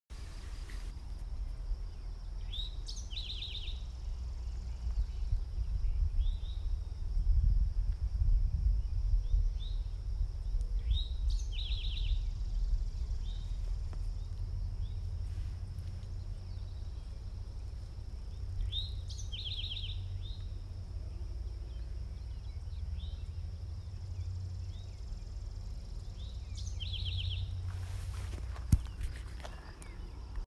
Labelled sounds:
Eastern Towhee (Pipilo erythrophthalmus)
- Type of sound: song
- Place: Massachusetts (near Falmouth), Barnstable County, Massachusetts, United States
- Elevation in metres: 10
- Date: 2017-06-12 10:30
- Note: No editing, no calling in bird, singing along wooded trail. Any help identifying would be appreciated